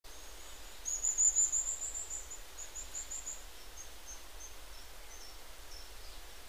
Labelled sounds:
European Crested Tit (Lophophanes cristatus)
- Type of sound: call
- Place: arroyo algarbe, hinojos, huelva, andalucía, Spain
- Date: 2016-09-20